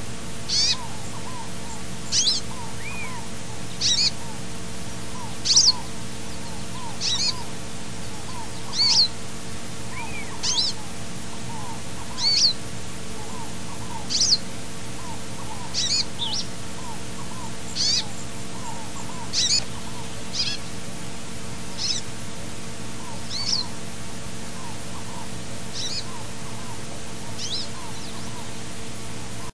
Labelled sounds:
Yellow-faced Siskin (Spinus yarrellii)
- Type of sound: call